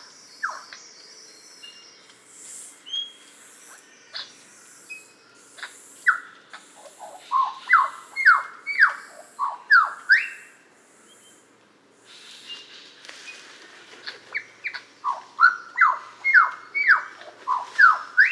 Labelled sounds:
Albert's Lyrebird (Menura alberti)
- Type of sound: song